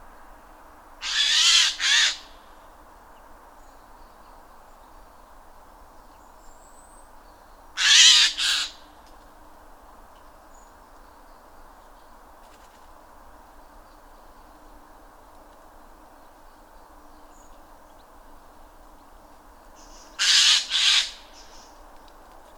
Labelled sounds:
Eurasian Jay (Garrulus glandarius)
- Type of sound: call
- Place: Notre-Dame-des-Landes, Loire-Atlantique, Pays de la Loire, France
- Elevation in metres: 60
- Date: 2016-11-03 08:00